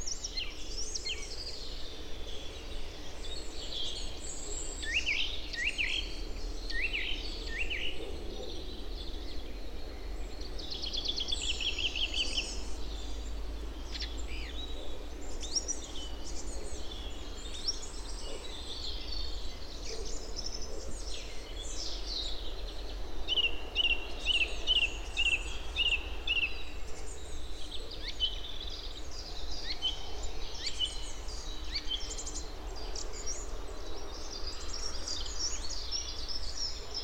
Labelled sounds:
Song Thrush (Turdus philomelos)
- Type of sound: song